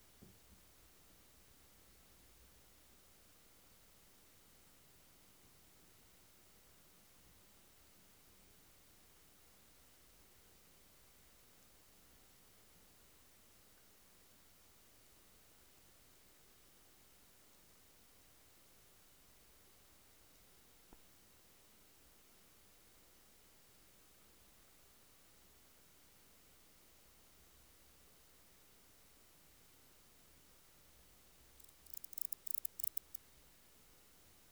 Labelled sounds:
Balkan Saw Bush-cricket (Barbitistes yersini)
- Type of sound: calling song